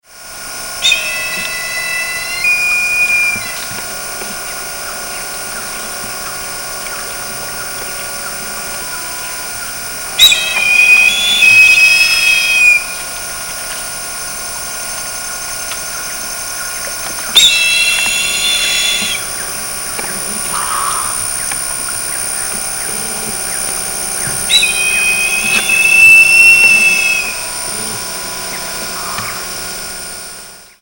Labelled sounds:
Black-collared Hawk (Busarellus nigricollis)
- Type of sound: song
- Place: Rio Salobra, Miranda, Mato Grosso do Sul State, Brazil
- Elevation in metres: 115
- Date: 1989-07-14